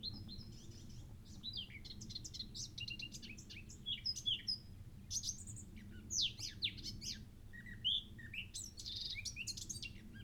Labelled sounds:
Eurasian Blackcap (Sylvia atricapilla)
- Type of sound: song
- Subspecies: atricapilla
- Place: Ryedale District (near West Heslerton), North Yorkshire, England, United Kingdom
- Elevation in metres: 130
- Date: 2021-06-10 06:17